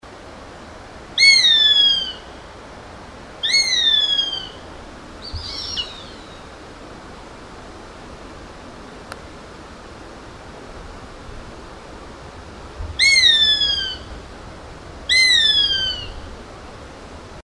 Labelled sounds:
Grey Hawk (Buteo plagiatus)
- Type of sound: song
- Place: Copan Ruinas, Copan, Honduras
- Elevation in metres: 700
- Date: 2014-10-17 09:30
- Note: Ave en Jaula, en Centro de Aves de Copán, Honduras